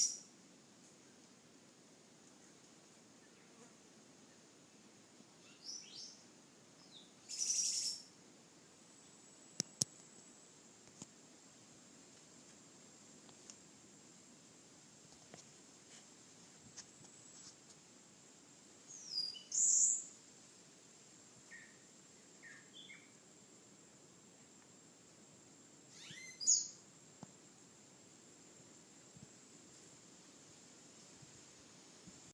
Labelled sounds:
Polynesian Starling (Aplonis tabuensis)
- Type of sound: song